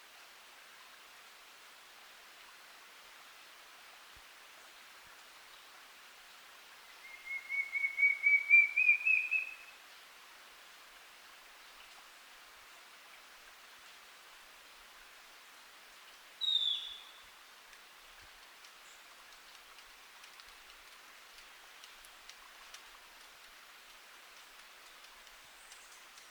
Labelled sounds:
Speckle-breasted Antpitta (Cryptopezus nattereri)
- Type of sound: song